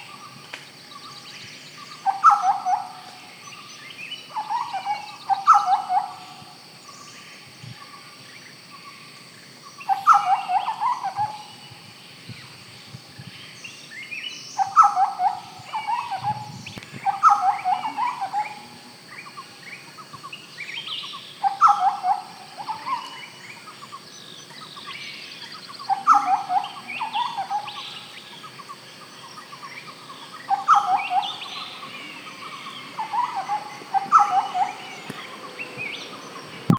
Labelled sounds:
Large Scimitar Babbler (Erythrogenys hypoleucos)
- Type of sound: song